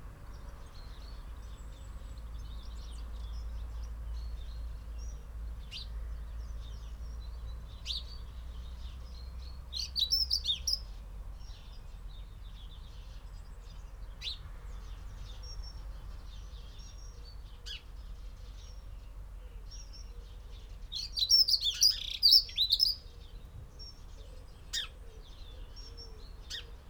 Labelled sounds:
Dunnock (Prunella modularis)
- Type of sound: song